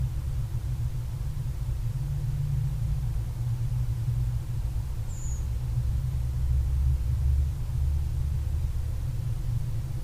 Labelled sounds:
Redwing (Turdus iliacus)
- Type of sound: call, flight call, nocturnal flight call
- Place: Roosendaal, Roosendaal, Noord-Brabant, Netherlands
- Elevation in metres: 10
- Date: 2020-11-14 18:34